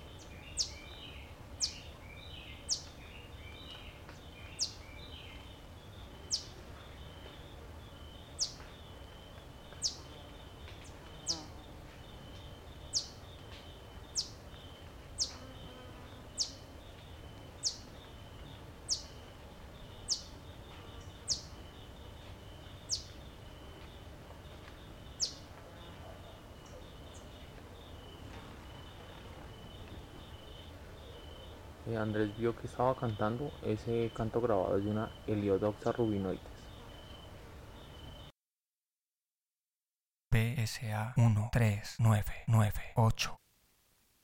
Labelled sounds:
Fawn-breasted Brilliant (Heliodoxa rubinoides)
- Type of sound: call